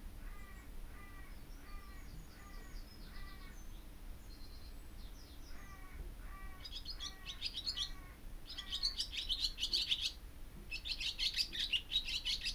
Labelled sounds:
Barn Swallow (Hirundo rustica)
- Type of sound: song